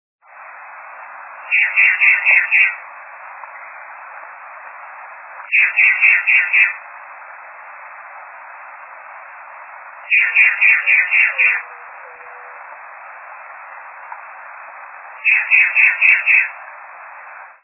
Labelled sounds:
Mangrove Vireo (Vireo pallens)
- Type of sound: song
- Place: Celestun, Yucatan, Mexico